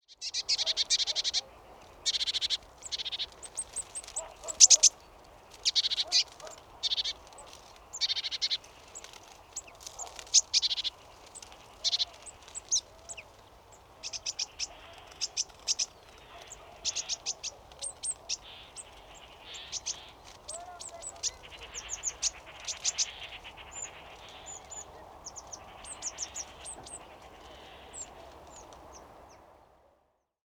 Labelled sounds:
Eurasian Blue Tit (Cyanistes caeruleus)
- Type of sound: call
- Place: Cordes-sur-Ciel, Tarn, Occitanie, France
- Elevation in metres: 200
- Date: 2023-02-04 17:35
- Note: 2 birds fighting. High-pass filtered. sd702 + pro mini parabolic + vxlr pro + pip